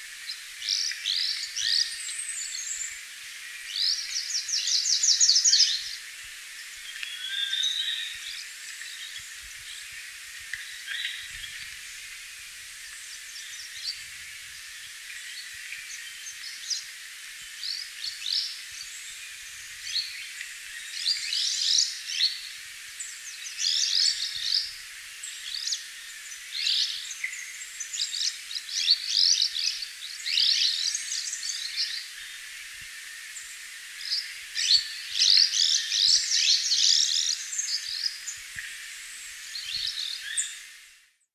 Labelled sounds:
Pale-footed Swallow (Orochelidon flavipes)
- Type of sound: call